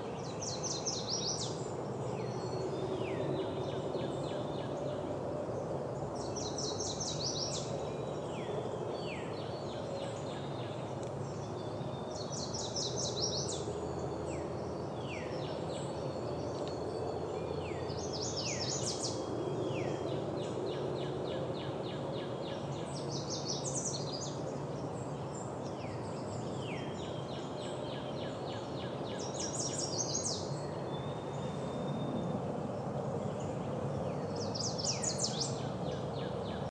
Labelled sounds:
American Yellow Warbler (Setophaga aestiva)
- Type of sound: song